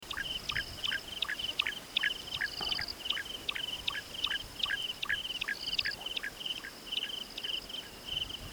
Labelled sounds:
Croaking Cisticola (Cisticola natalensis)
- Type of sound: song
- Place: Gembe Hills, Kenya
- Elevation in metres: 1500
- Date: 2017-11-27 10:00